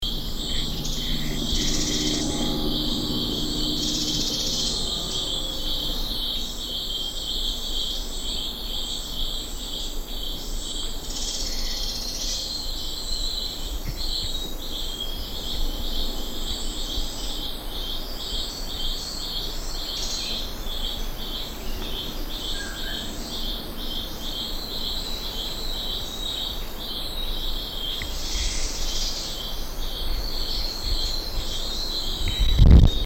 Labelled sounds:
Giant White-eye (Megazosterops palauensis)
- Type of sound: call
- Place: near Point Mgeremdiu, Rock Islands, Palau
- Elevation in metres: 110